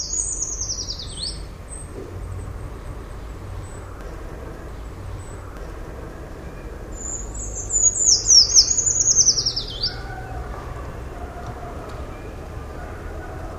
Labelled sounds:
Eurasian Treecreeper (Certhia familiaris)
- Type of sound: song